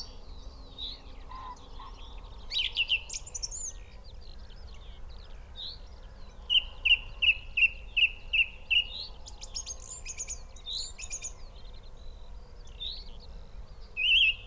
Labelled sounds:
Song Thrush (Turdus philomelos)
- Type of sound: song